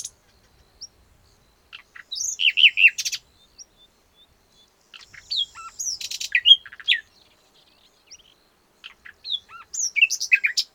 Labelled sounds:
Common Nightingale (Luscinia megarhynchos)
- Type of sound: song